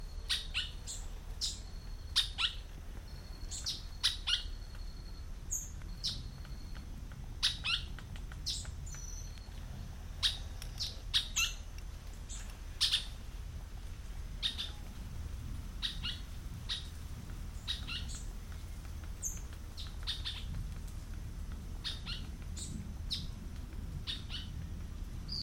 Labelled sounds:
White-eyed Foliage-gleaner (Automolus leucophthalmus)
- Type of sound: call
- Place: Botelhos, Minas Gerais, Brazil
- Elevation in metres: 950
- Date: 2014-01-24 10:00